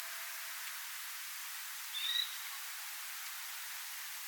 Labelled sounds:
Little Grebe (Tachybaptus ruficollis)
- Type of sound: flight call
- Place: Bremerhaven, Bremen, Germany
- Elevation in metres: 10
- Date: 2020-04-07 22:00